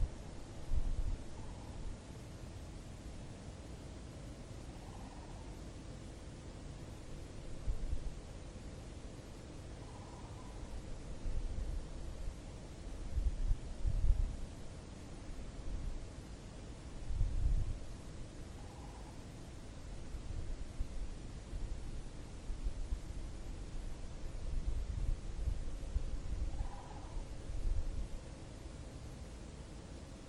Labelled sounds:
Common Crane (Grus grus)
- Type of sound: nocturnal flight call
- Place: Lekkerkerk, Nederlek, Zuid-Holland, Netherlands
- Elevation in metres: -2
- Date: 2020-03-19 01:40